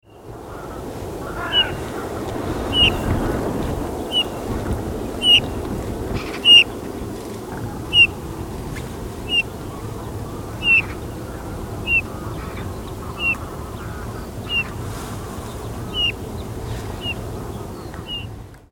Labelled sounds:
Eurasian Bullfinch (Pyrrhula pyrrhula)
- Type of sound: flight call
- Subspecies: europaea
- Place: Troldkær, Råbjerg, Frederikshavn Municipality, North Denmark Region, Denmark
- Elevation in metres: 20
- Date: 2018-02-13 13:30
- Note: A hoarse variation of the call